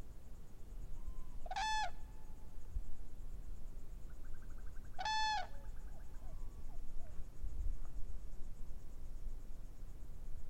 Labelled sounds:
Common Crane (Grus grus)
- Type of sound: call